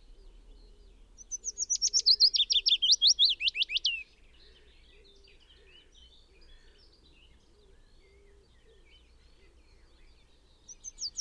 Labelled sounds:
Willow Warbler (Phylloscopus trochilus)
- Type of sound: song